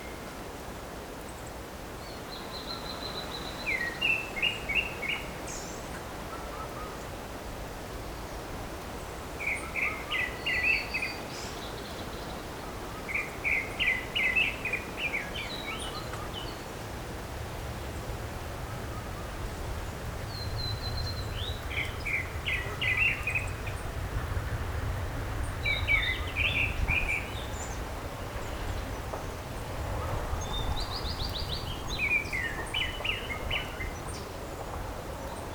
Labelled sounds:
Grey-backed Thrush (Turdus hortulorum)
- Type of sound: song